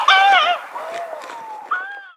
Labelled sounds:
Yelkouan Shearwater (Puffinus yelkouan)
- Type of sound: song
- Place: Hyères, Var, Provence-Alpes-Côte d'Azur, France
- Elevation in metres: 60
- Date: 2017-06-20 23:00